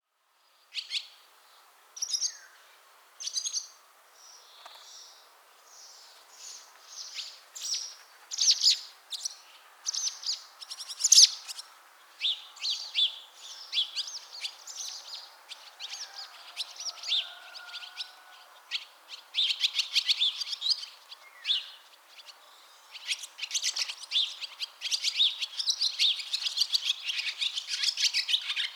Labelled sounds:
Barn Swallow (Hirundo rustica)
- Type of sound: call, flight call, song
- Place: Gmina Narewka (near Siemianówka), Powiat hajnowski, Podlaskie, Poland
- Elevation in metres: 150
- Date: 2021-07-22 05:50
- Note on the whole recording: Small farming settlement at the edge of Białowieża forest, ME 66, Tascam Dr-100 MK III. High pass filter 1000 Hz 12 dB